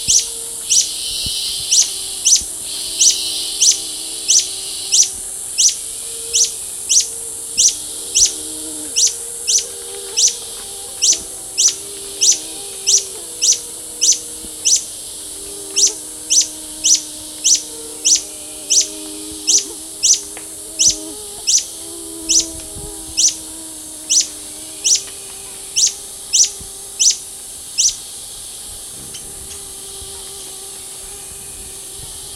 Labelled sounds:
Long-billed Hermit (Phaethornis longirostris)
- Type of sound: song